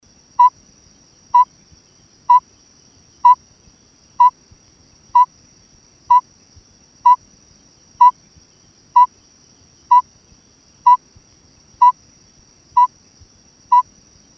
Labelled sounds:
Red-rumped Tinkerbird (Pogoniulus atroflavus)
- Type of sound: song
- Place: Odumase Abrafo, Twifo, Central, Ghana
- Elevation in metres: 140
- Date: 2001-01-23 10:30